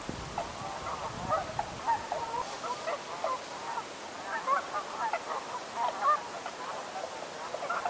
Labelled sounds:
Tundra Swan (Cygnus columbianus)
- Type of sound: call
- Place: Bombay Hook NWR, Kent, Delaware, United States
- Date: 2012-12-30 15:35
- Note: Taken out of a recording of Canada Goose. Very soft calls